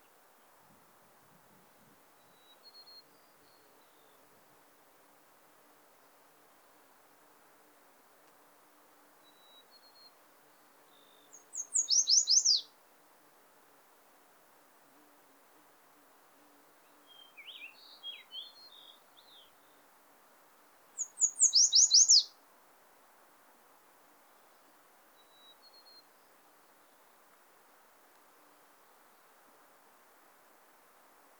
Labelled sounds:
American Yellow Warbler (Setophaga aestiva)
- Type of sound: song